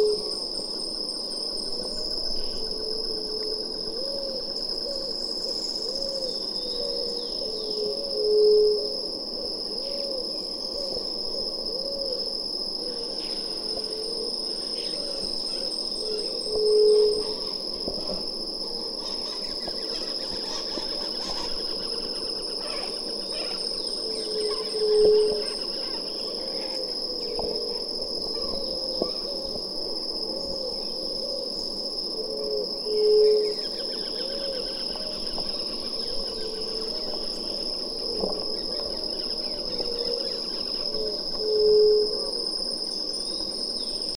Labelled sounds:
White-tipped Dove (Leptotila verreauxi)
- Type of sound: song